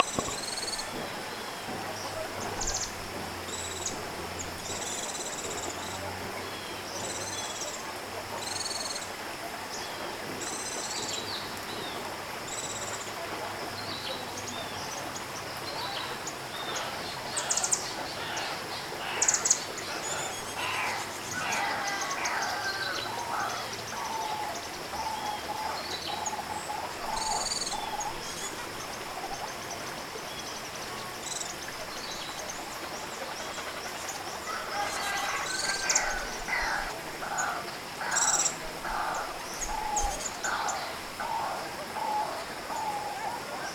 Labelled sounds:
Pygmy White-eye (Heleia squamifrons)
- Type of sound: call, song
- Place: Kinabalu Pine Resort, Malaysia
- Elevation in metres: 1300
- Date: 2014-01-14 17:00
- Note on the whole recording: 14 of them flew in to a tree very close to my cabin and were perched there close together for several minutes